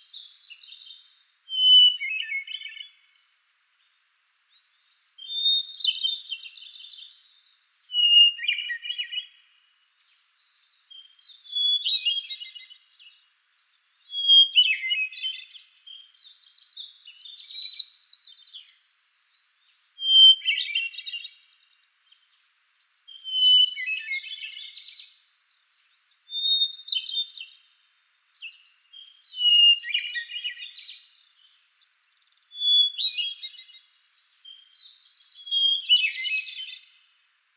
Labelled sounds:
Hermit Thrush (Catharus guttatus)
- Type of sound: song